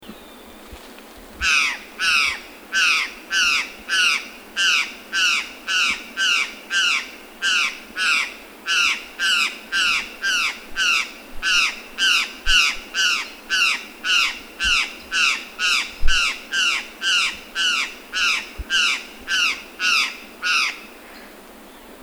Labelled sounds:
Curl-crested Jay (Cyanocorax cristatellus)
- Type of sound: call
- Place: Araraquara, São Paulo, Brazil
- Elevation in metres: 600
- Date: 2012-06-21 07:00
- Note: FNJV 29536 - Casa da Floresta